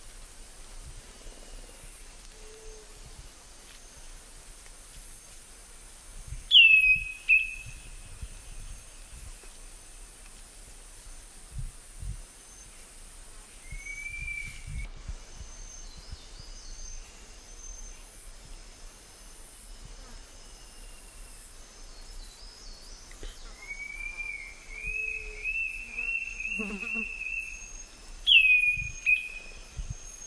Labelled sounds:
Greenish Schiffornis (Schiffornis virescens)
- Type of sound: song